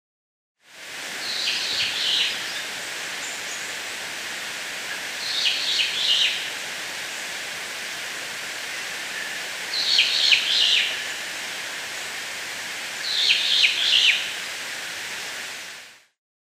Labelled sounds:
Hooded Cuckooshrike (Coracina longicauda)
- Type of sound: call
- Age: adult
- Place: Ambua Lodge, Southern Highlands, Papua New Guinea
- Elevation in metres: 2100
- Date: 1993-10-06 09:00